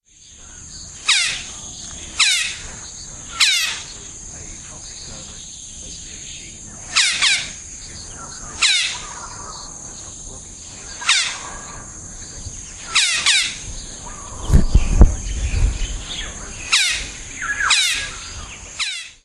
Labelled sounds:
Red-breasted Parakeet (Psittacula alexandri)
- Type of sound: call
- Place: Neo Tiew Lane, Singapore
- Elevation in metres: 10
- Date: 2012-09-23 10:30